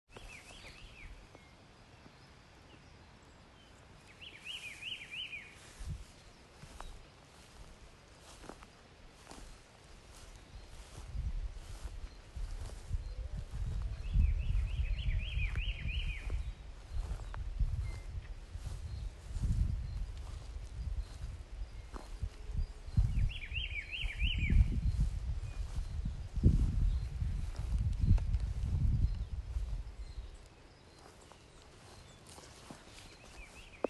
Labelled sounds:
Rufous-browed Peppershrike (Cyclarhis gujanensis)
- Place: Magdalena, Magdalena, Provincia de Buenos Aires, Argentina
- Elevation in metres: 10
- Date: 2024-02-13 10:00